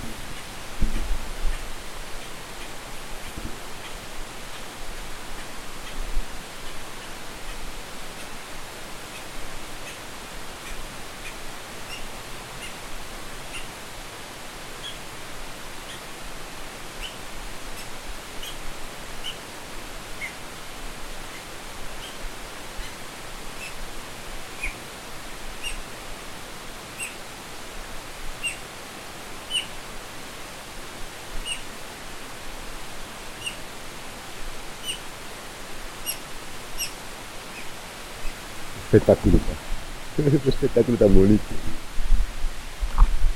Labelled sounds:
Red-bellied Grackle (Hypopyrrhus pyrohypogaster)
- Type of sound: call